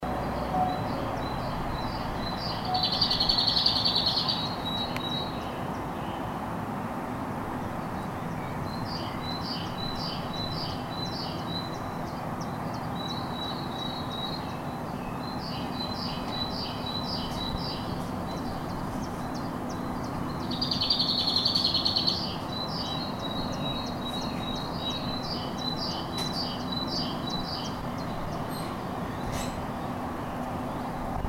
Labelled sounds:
Lesser Whitethroat (Curruca curruca)
- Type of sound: call
- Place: Prague, Hlavní město Praha, Hlavní město Praha, Czech Republic
- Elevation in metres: 320
- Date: 2019-04-28 05:30
- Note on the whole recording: Rattling "peeps" at 0:02, 0:20, 0:34, 0:46 and 1:07